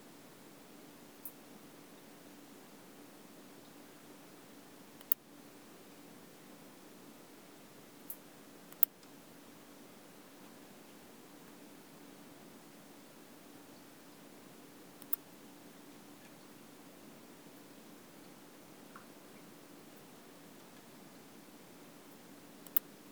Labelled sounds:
Elimaea subcarinata
- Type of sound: calling song